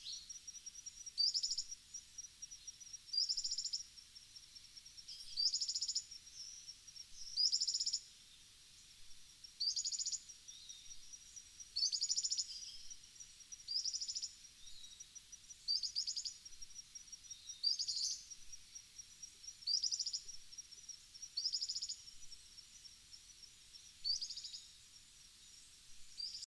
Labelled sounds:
White-lored Tyrannulet (Ornithion inerme)
- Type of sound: song